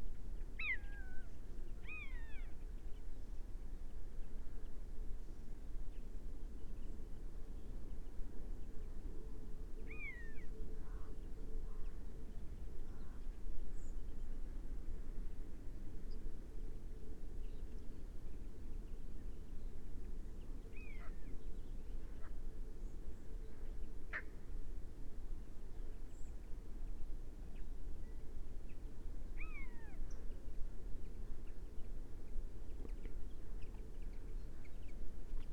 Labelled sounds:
Common Buzzard (Buteo buteo)